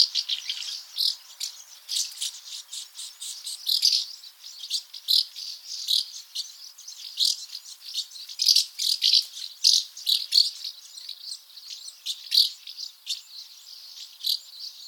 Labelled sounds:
Common House Martin (Delichon urbicum)